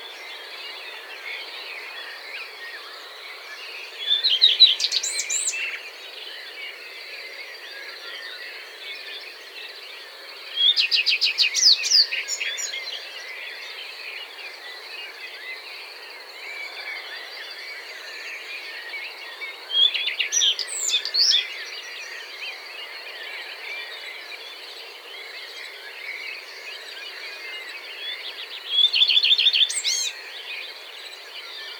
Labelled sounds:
Common Redstart (Phoenicurus phoenicurus)
- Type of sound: song